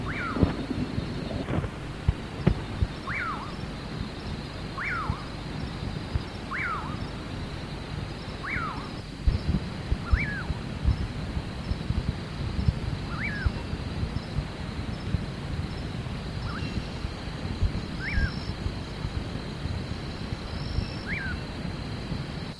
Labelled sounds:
Pauraque (Nyctidromus albicollis)
- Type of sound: song
- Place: Mburucuya. Corrientes, Argentina
- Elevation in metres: 0
- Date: 2006-09-14